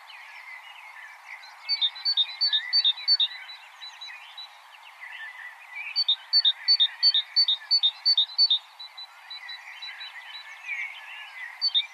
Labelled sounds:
Great Tit (Parus major)
- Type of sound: song